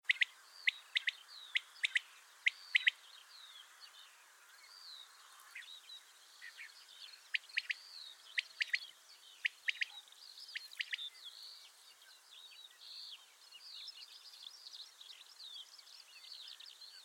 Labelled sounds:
Common Quail (Coturnix coturnix)
- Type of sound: song
- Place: Saint-Lucien, Eure-et-Loir, Centre-Val de Loire, France
- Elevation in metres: 140
- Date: 2020-06-13 09:30